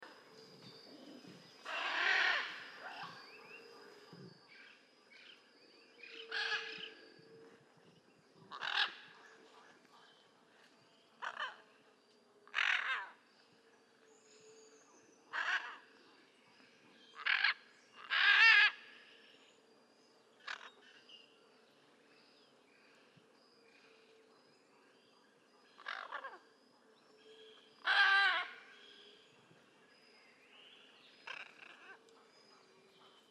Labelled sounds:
Military Macaw (Ara militaris)
- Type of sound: call
- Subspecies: mexicanus
- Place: Panuco Road, Sinaloa, Mexico
- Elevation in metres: 600
- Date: 2019-04-23 06:42
- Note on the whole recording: two birds circling in and landing, calling quietly after landing; or A. m. sheffleri